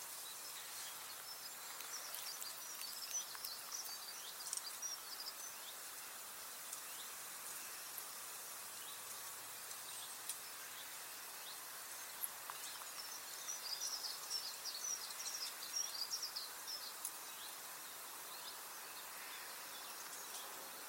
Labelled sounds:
Willow Warbler (Phylloscopus trochilus)
- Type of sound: song